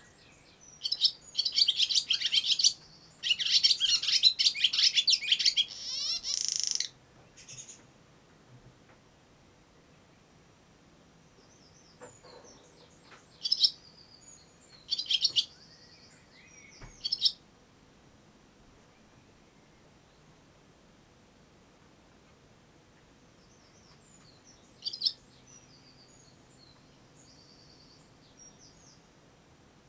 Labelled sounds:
Barn Swallow (Hirundo rustica)
- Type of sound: call